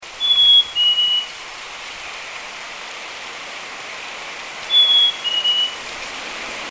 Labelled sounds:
Black-capped Chickadee (Poecile atricapillus)
- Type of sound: call
- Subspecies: garrinus
- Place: Black Canyon of the Gunnison River, Gunnison Co, CO, United States
- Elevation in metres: 2600
- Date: 2015-04-21 14:27